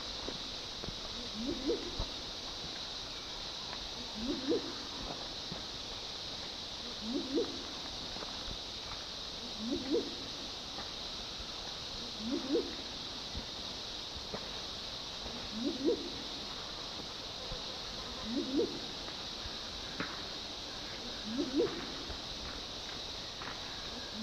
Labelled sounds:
Violaceous Coucal (Centropus violaceus)
- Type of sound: call
- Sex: female, male
- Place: Garu WMA, West New Britain Province, Papua New Guinea
- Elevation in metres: 30
- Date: 2019-09-16 07:30
- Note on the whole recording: Soft low calls from pair 20 to 25 meters high in trees, about 40 meters distance. Nice example of antiphonal form of duet vocalization